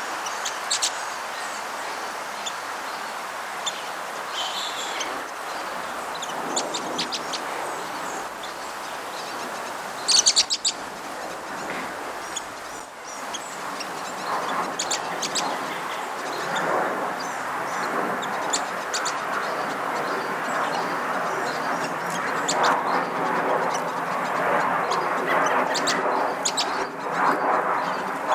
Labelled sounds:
Brown-headed Nuthatch (Sitta pusilla)
- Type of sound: call